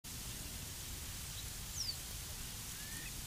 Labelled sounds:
Common Reed Bunting (Emberiza schoeniclus)
- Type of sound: call
- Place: brazo del este, sevilla, andalucía, Spain
- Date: 2016-01-22